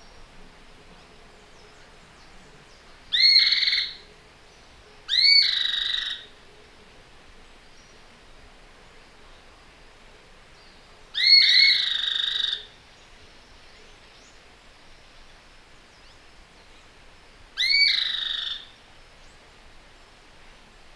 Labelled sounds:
Cliff Flycatcher (Hirundinea ferruginea)
- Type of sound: song